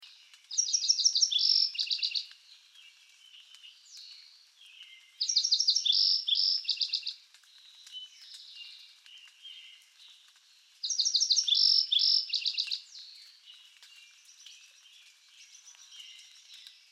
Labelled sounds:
Yellow-eyed Junco (Junco phaeonotus)
- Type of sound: song
- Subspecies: palliatus
- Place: Mesa El Campanero, Yécora, Sonora, Mexico
- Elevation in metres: 2100
- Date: 2019-07-29 05:34